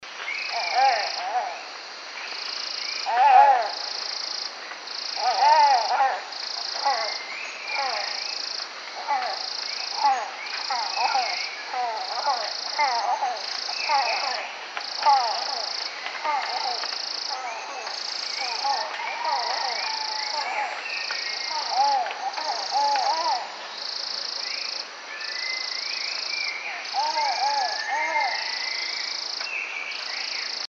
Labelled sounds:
Rufous Hornbill (Buceros hydrocorax)
- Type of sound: call
- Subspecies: semigaleatus
- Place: Trail to plateau, Samar National Park HQ, Eastern Visayas, Philippines
- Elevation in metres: 300
- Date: 2020-02-23 10:05
- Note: [Southern Rufous Hornbill B. mindanensis]